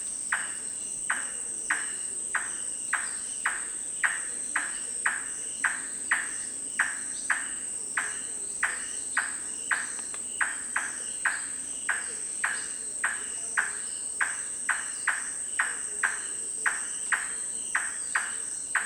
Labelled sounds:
Western Nicator (Nicator chloris)
- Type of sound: song
- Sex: male
- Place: Offinso Forest, Ghana
- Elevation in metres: 300
- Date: 2021-10-31 11:00